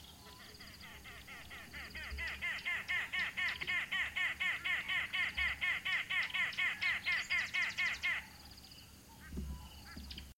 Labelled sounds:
Arrow-marked Babbler (Turdoides jardineii)
- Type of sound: call
- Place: Shamvura Camp, Namibia
- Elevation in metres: 1100
- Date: 2015-01-01 06:00
- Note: Bird heard calling during the dawn chorus from thick bush in mid summer